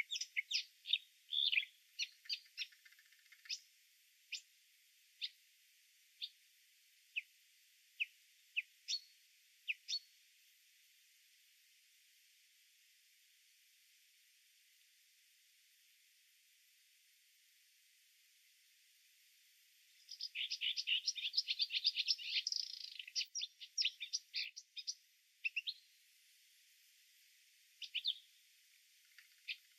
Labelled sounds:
Marsh Warbler (Acrocephalus palustris)
- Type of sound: song